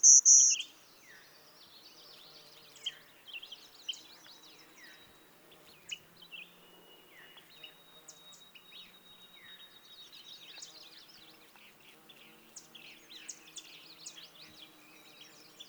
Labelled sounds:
Golden-winged Warbler (Vermivora chrysoptera)
- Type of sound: song